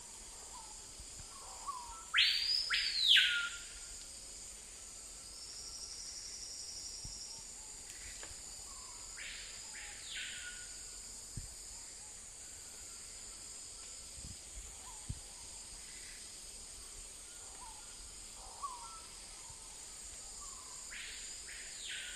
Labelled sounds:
Screaming Piha (Lipaugus vociferans)
- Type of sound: song
- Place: Ecuador Sani lodge, Napo, Ecuador
- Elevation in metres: 200
- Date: 2006-11-30 8:00